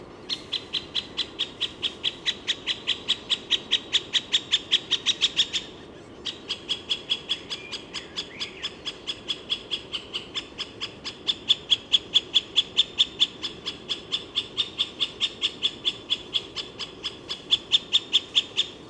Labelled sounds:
Middle Spotted Woodpecker (Dendrocoptes medius)
- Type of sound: alarm call, begging call, call
- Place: Le Gâvre, Loire-Atlantique, Pays de la Loire, France
- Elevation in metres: 40
- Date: 2021-05-16 16:00